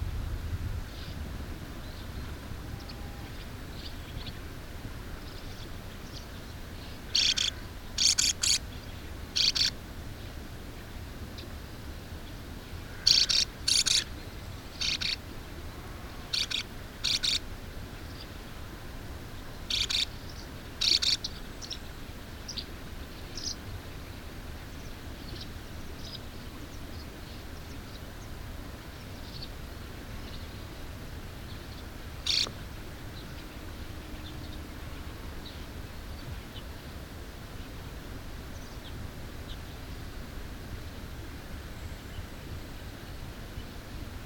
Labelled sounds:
Sand Martin (Riparia riparia)